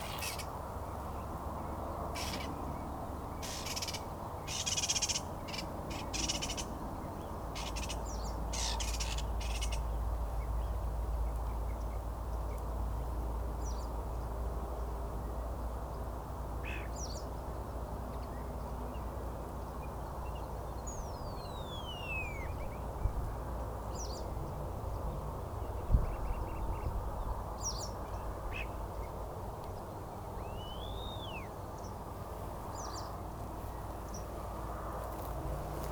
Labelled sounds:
Common Starling (Sturnus vulgaris)